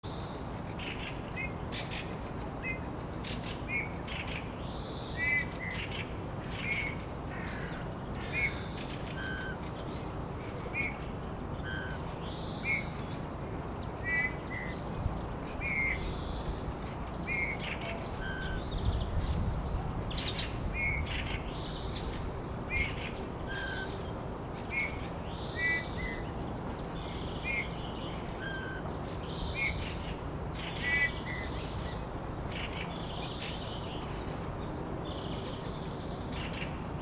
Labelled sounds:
Eurasian Bullfinch (Pyrrhula pyrrhula)
- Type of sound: song
- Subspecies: pyrrhula
- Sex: male
- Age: adult
- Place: Viktoriya, gorod Cheboksary, Chuvashia, Russian Federation
- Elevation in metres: 120
- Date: 2023-03-23 10:00